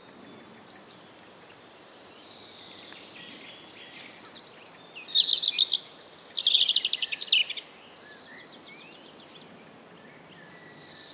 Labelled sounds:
European Robin (Erithacus rubecula)
- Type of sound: song